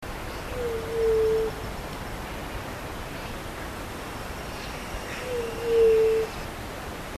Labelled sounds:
White-tipped Dove (Leptotila verreauxi)
- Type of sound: call
- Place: Parque Arthur Thomas, Londrina - PR, Brazil
- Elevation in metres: 600
- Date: 2009-08-27 9:43